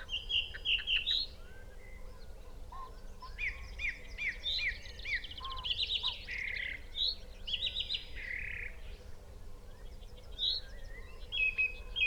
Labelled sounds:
Song Thrush (Turdus philomelos)
- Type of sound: song